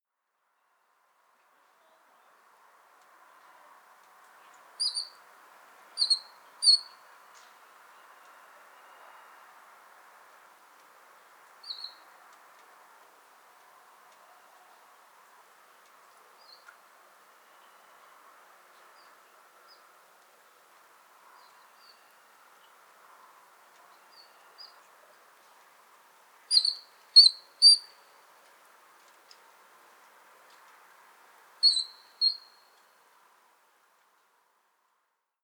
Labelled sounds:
Eurasian Coot (Fulica atra)
- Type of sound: nocturnal flight call
- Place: Ida Gerhard, Netherlands
- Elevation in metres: 10
- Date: 2021-03-14 22:28
- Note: High-pitched call sometimes mistaken for smaller songbird